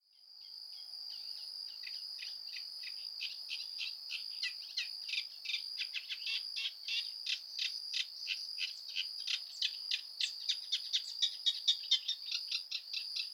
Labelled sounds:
Eurasian Reed Warbler (Acrocephalus scirpaceus)
- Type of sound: song
- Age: adult
- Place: Costa Occidental (near Ayamonte), Huelva, Andalusia, Spain
- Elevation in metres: 0
- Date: 2022-06-16 07:30